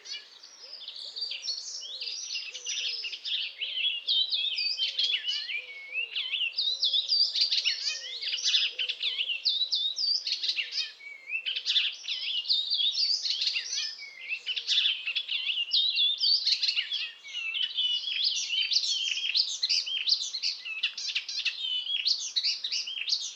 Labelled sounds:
Icterine Warbler (Hippolais icterina)
- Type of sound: song